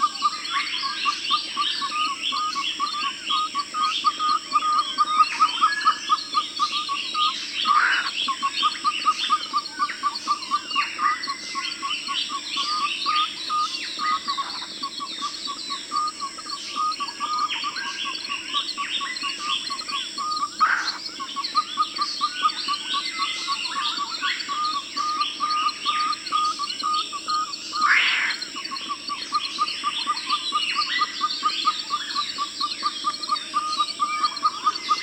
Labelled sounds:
Pale-vented Bush-hen (Amaurornis moluccana)
- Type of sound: call